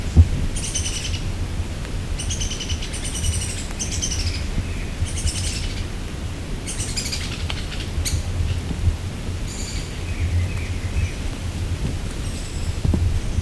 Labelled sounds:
Yellow-eared Woodpecker (Veniliornis maculifrons)
- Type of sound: call
- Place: Parque Natural Municipal do Açude da Concórdia - Valença - RJ, Brazil
- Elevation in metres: 750
- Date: 2021-07-28